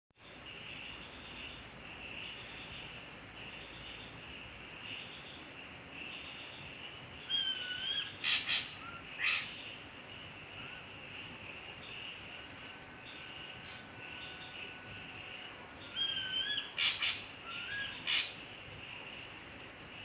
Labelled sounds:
White-bellied Drongo (Dicrurus caerulescens)
- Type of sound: call, song
- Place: Bardez (near Penha de França), North Goa, Goa, India
- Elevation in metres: 40
- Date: 2018-06-22 18:54
- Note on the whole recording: Bird seen a few metres away. There were other individuals of the same species around. But this one in particular was mimicking a cat and other birds, probably crested serpent eagle which exists in the nearby jungle